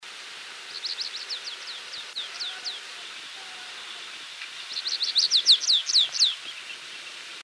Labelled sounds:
Stripe-tailed Yellow Finch (Sicalis citrina)
- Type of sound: song
- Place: Serra de São José, Tiradentes, Minas Gerais, Brazil
- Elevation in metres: 1100
- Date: 1991-02-13 9:00
- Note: Fita K7 01-73